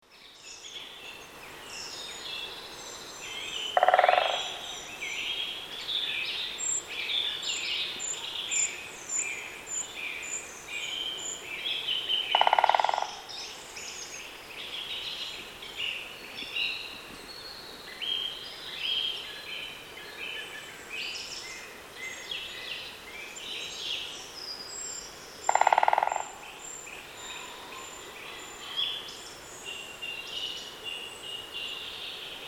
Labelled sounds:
Great Spotted Woodpecker (Dendrocopos major)
- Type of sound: drumming, duet
- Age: adult
- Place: Great Britain (near Trimpley), Worcestershire, England, United Kingdom
- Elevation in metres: 60
- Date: 2021-02-28 07:30
- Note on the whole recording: No modification or filter. Two birds drumming in separate Oak trees in semi-natural broadleaved woodland